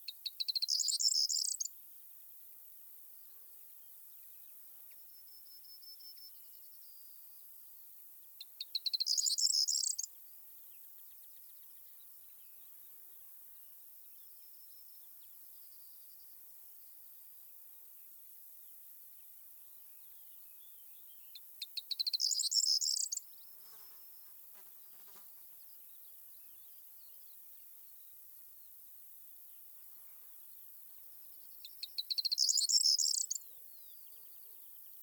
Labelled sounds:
Corn Bunting (Emberiza calandra)
- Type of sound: song